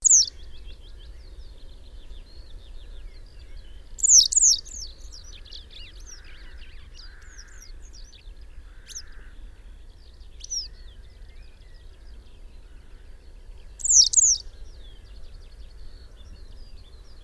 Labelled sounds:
Western Yellow Wagtail (Motacilla flava)
- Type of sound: call, song
- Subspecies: flavissima
- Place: Ryedale District (near West Heslerton), North Yorkshire, England, United Kingdom
- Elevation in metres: 160
- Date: 2018-05-09 06:10